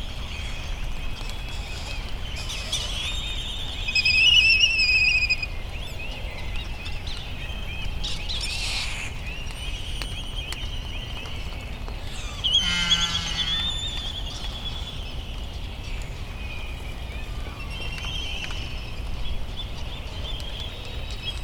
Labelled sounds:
Laysan Albatross (Phoebastria immutabilis)